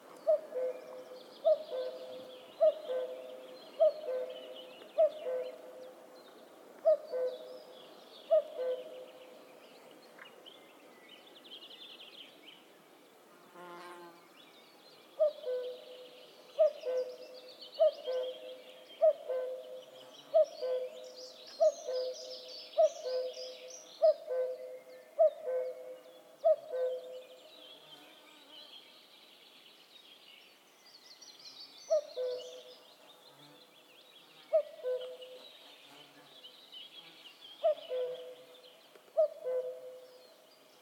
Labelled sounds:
Common Cuckoo (Cuculus canorus)
- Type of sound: song
- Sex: male
- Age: adult
- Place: Stolowe Mts. National Park, kłodzki, Województwo dolnośląskie, Poland
- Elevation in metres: 700
- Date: 2023-06-01 19:20
- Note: boreal forest with a lot dead trees